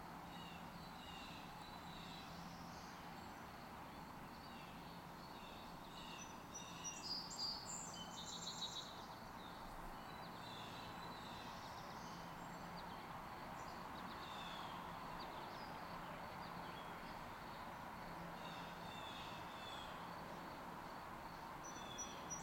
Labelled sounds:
Song Sparrow (Melospiza melodia)
- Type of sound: song